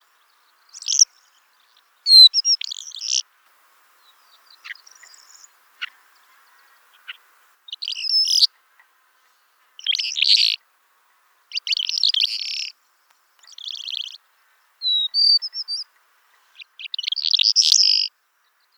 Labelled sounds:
Calandra Lark (Melanocorypha calandra)
- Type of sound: flight call
- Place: Tarquinia, Viterbo, Lazio, Italy
- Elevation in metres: 160
- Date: 2013-04-17 15:00